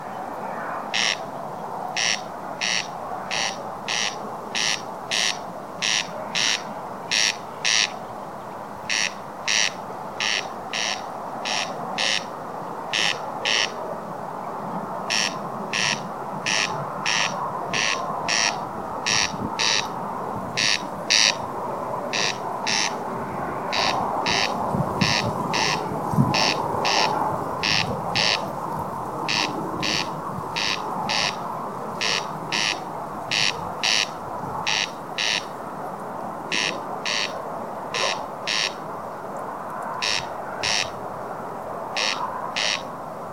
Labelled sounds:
Corn Crake (Crex crex)
- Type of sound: song
- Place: Great Britain, Norfolk, England, United Kingdom
- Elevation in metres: 0
- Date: 2020-05-20 22:45